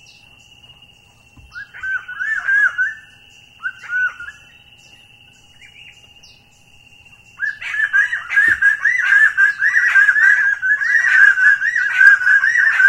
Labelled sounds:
Black-fronted Wood Quail (Odontophorus atrifrons)
- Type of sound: song